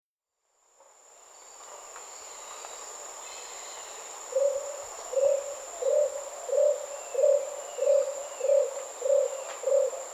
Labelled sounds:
Scarlet-crowned Barbet (Capito aurovirens)